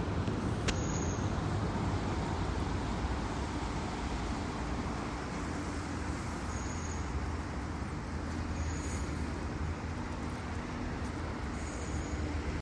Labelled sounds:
Ferruginous Pygmy Owl (Glaucidium brasilianum)
- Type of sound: Sonidos de reclamo de pichones/juveniles de cabure